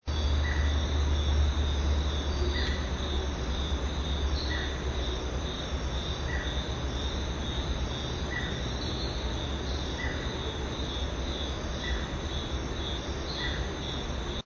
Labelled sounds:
Barred Forest Falcon (Micrastur ruficollis)
- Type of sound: song
- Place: Quebrada González, Parque Nacional Braulio Carrillo, trail to river below office, Costa Rica
- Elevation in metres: 420
- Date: 2017-11-29 05:00
- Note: Cantando al amanecer. Habia poca luz